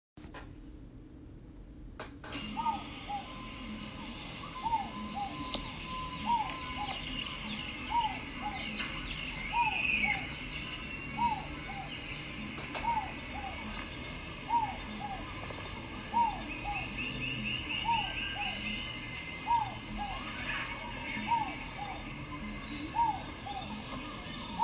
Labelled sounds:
Inca Dove (Columbina inca)
- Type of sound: song
- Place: Aqua Fria, Provincia de Coclé, Panama
- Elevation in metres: 30
- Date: 2018-09-09 16:00